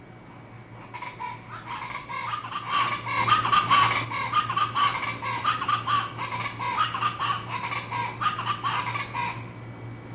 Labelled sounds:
Rufous-vented Chachalaca (Ortalis ruficauda)
- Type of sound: song
- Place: Caraballeda, Vargas, Venezuela
- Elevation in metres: 100
- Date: 2009-02-15 00:00